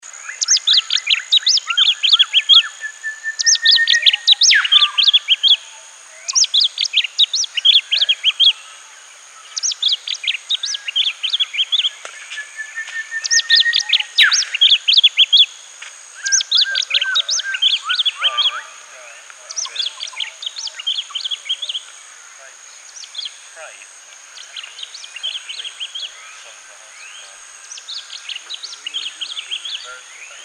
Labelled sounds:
Lemon-bellied Flyrobin (Microeca flavigaster)
- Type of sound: song
- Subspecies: flavissima
- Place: Varirata National Park, Central Province, Papua New Guinea
- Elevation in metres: 850
- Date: 2007-06-19 09:43